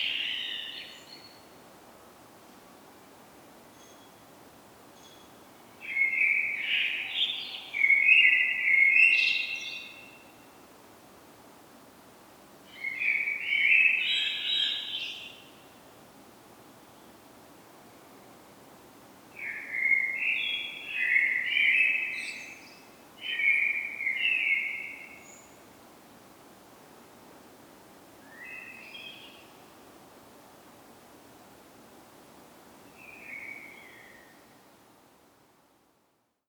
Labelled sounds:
Common Blackbird (Turdus merula)
- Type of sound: song